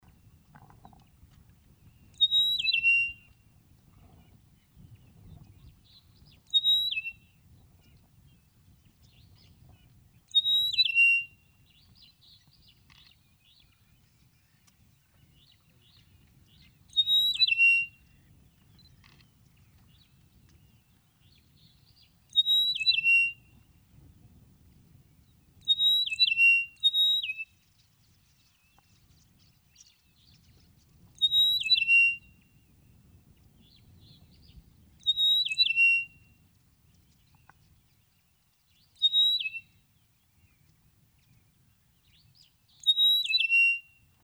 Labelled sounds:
Rosy-patched Bushshrike (Telophorus cruentus)
- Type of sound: song
- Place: Voi Gate, Tsavo East National Park, Taita Taveta, Kenya
- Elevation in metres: 600
- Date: 2013-11-30 08:30